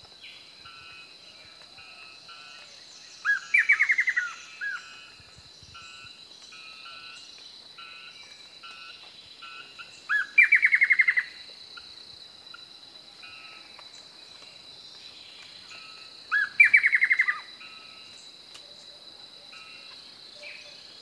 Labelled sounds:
Blackish Antbird (Cercomacroides nigrescens)